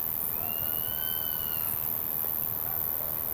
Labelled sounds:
Tawny Owl (Strix aluco)
- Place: Leiblach Mündung, bei Bregenz, Vorarlberg, Austria
- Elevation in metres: 400
- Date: 2021-09-14 21:30
- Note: call from a river lined with trees when it was already dark, this call was repeated 3 times, this is the last, I am not sure if it is a bird, for me it does not sound like Strix aluco for example, so could it be a mammal?